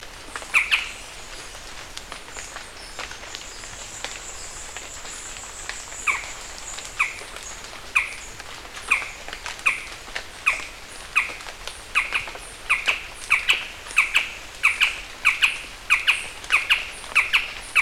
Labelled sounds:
Long-tailed Tapaculo (Scytalopus micropterus)
- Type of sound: song
- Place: San Isidro lodge, Napo, Ecuador
- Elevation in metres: 1800
- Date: 2006-02-20 08:00
- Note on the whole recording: ID certainty 100%. (Archiv. tape 193 side B track 27 seq. A)